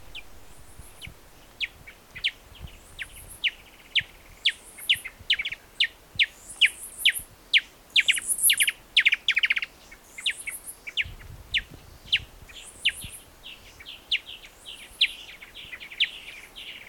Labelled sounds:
Common Bush Tanager (Chlorospingus flavopectus)
- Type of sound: song
- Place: Antenna Road, Oxapampa, Pasco dept., Peru
- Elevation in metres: 2400
- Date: 2012-06-21 17:30